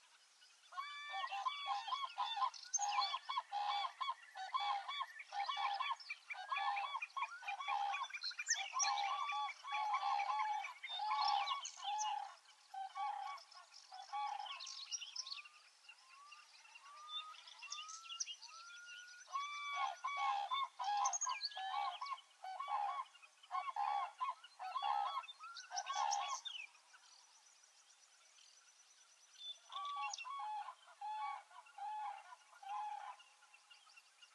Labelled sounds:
Common Crane (Grus grus)
- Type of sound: duet
- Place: Lawki Swamp, Biebrza NP, Gm. Trzcianne, moniecki, podlaskie, Poland
- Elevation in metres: 100
- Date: 2020-06-21 5:20